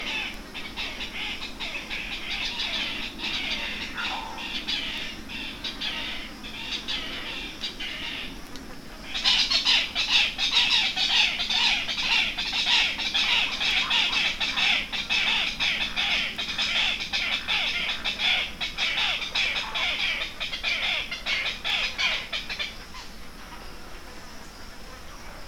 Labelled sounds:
Plain-flanked Rail (Rallus wetmorei)
- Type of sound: duet
- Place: Morrocoy NP, Falcon 0 -, Venezuela
- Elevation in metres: 100
- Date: 2000-08-10 08:00